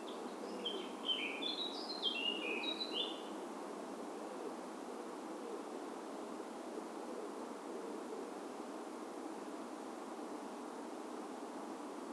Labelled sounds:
Eurasian Blackcap (Sylvia atricapilla)
- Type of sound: song